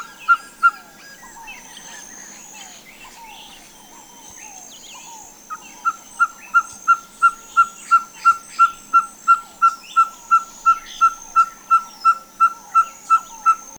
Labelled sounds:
Ferruginous Pygmy Owl (Glaucidium brasilianum)
- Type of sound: canto